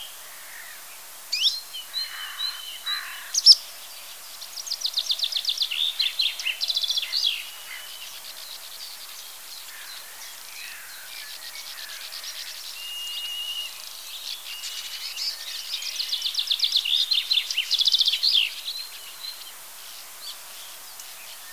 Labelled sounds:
Black Kite (Milvus migrans)
- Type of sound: call